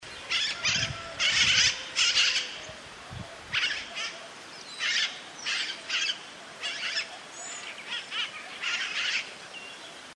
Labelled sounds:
Red-masked Parakeet (Psittacara erythrogenys)
- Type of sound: flight call
- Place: Carretera Limón - La Victoria, Macará, Loja, Ecuador
- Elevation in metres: 950
- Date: 2011-11-18 08:15